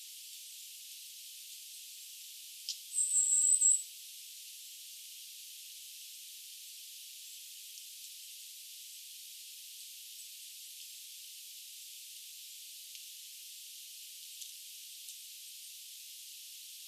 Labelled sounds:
Goldcrest (Regulus regulus)
- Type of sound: call